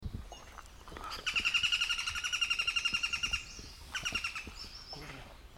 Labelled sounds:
Himalayan Flameback (Dinopium shorii)
- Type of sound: call
- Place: Sattal, Nainital, Uttarakhand, India
- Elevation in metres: 1300
- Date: 2016-04-09 08:30